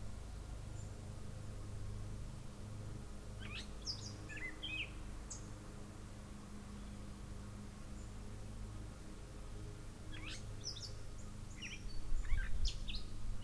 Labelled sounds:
Grey Catbird (Dumetella carolinensis)
- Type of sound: song